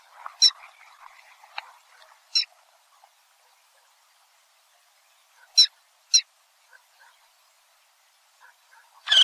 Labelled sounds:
Rufous-necked Snowfinch (Pyrgilauda ruficollis)
- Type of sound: call
- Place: Xizang; near the Yellow River on the Tibetan Plateau, China
- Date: 2005-06-09
- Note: Previously published on AVoCet as AV4249. Certainty: seen. ID determined by: 100%. GPS: rough estimate. noise reduction